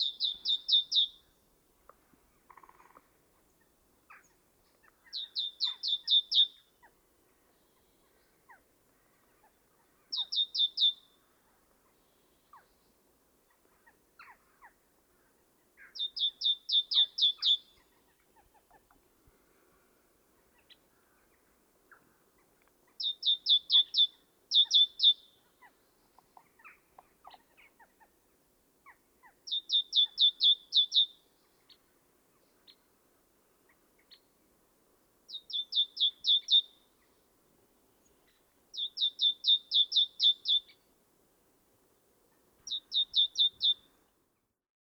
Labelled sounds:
Great Tit (Parus major)
- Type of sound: song